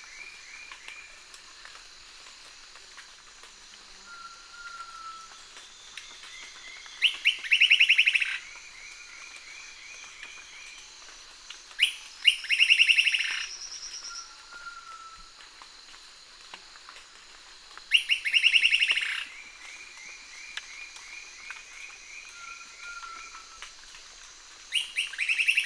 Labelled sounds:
Brown-rumped Foliage-gleaner (Automolus melanopezus)
- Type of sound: song